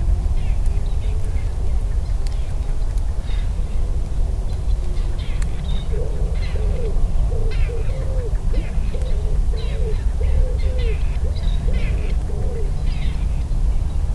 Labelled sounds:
Grey Partridge (Perdix perdix)
- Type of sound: call